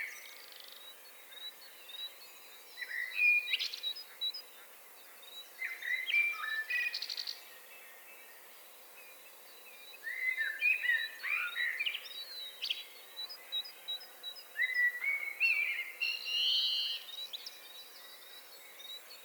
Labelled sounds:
Common Blackbird (Turdus merula)